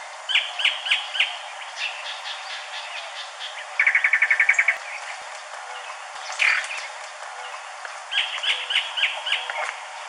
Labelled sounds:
Yellow-breasted Chat (Icteria virens)
- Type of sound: song
- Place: Mineral Wash, Bill Williams River NWR, La Paz County, Arizona, United States
- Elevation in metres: 170
- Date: 2014-07-31 07:30